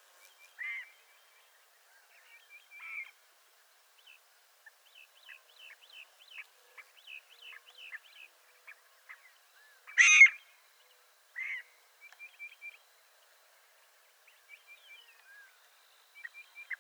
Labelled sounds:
Scaled Quail (Callipepla squamata)